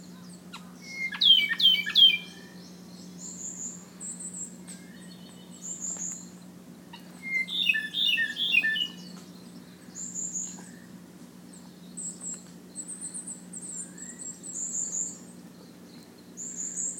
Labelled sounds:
Ryukyu Robin (Larvivora komadori)
- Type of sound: song
- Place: Amami National forest, north part of Amami, Japan
- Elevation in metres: 260
- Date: 2018-03-03 11:30
- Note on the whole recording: Two different males countersinging